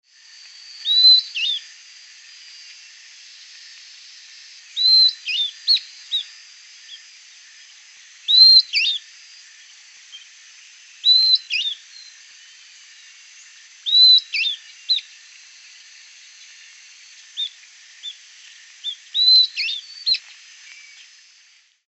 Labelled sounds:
Southern Beardless Tyrannulet (Camptostoma obsoletum)
- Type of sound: song
- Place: Estancia El cachape, Chaco, Argentina
- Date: 2002-10-15